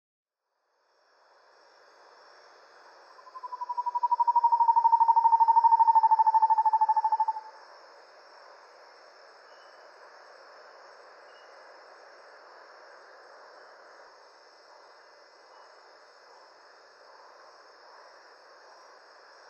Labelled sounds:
Foothill Screech Owl (Megascops roraimae)
- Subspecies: roraimae